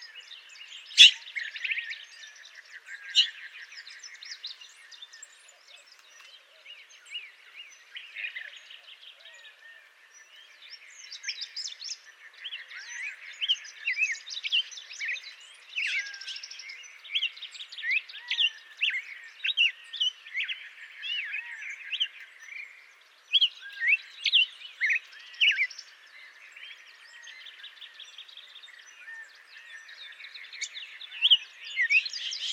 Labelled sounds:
Black-headed Grosbeak (Pheucticus melanocephalus)
- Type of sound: song